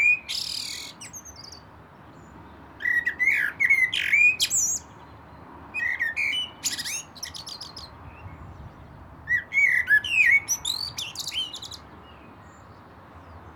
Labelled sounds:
Common Blackbird (Turdus merula)